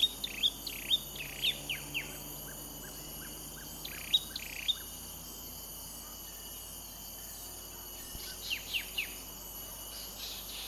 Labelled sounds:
Dark-necked Tailorbird (Orthotomus atrogularis)
- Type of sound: call